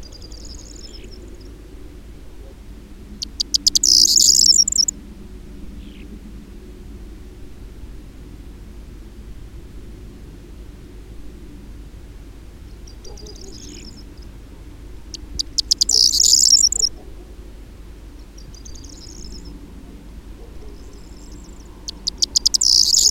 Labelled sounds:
Corn Bunting (Emberiza calandra)